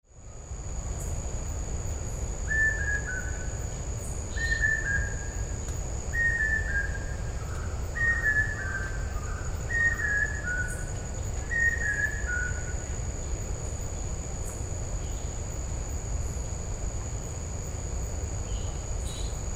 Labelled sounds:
White-crowned Cuckoo (Cacomantis leucolophus)
- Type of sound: song
- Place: Upper Strickland, Western Province, Papua New Guinea
- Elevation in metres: 250
- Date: 2008-03-27 7:45